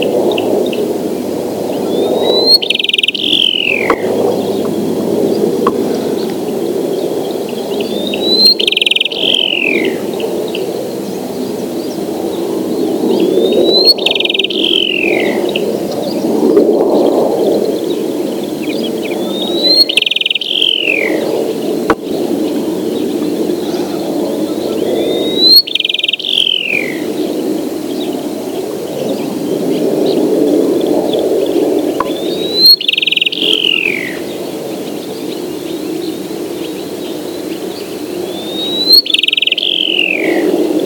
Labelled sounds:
African Rock Pipit (Anthus crenatus)
- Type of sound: song